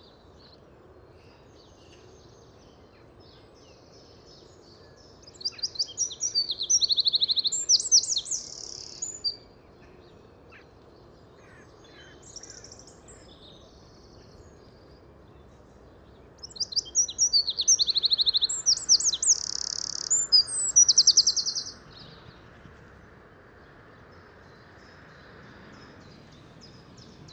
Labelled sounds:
Eurasian Wren (Troglodytes troglodytes)
- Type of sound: song